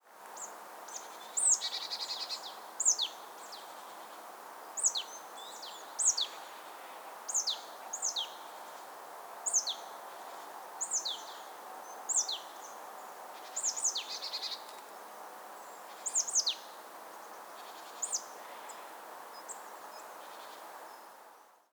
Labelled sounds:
Marsh Tit (Poecile palustris)
- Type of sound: call
- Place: Rheindelta - Rheinholz, Gaißau, Vorarlberg, Austria
- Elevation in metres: 420
- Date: 2022-01-17 09:40